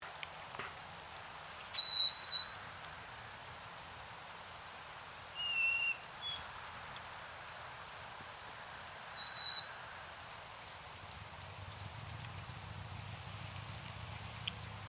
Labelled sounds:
White-throated Sparrow (Zonotrichia albicollis)
- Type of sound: song
- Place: Occoquan Bay NWR, Prince William County, Virginia, United States
- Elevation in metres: 0
- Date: 2019-12-24 13:30